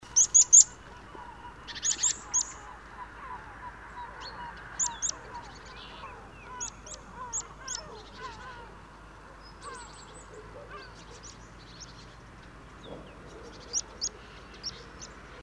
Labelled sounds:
Meadow Pipit (Anthus pratensis)
- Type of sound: flight call
- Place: L'Anoia (near Els Hostalets de Pierola), Barcelona, Cataluña, Spain
- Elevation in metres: 190
- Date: 2018-12-08 10:00